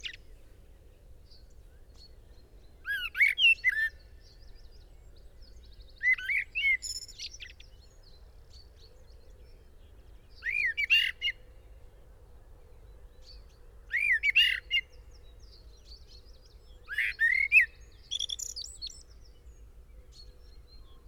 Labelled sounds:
Common Blackbird (Turdus merula)
- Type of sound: call, song
- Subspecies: merula
- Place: Ryedale District, (near Helperthorpe), North Yorkshire, England, United Kingdom
- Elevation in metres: 80
- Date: 2019-03-28 06:15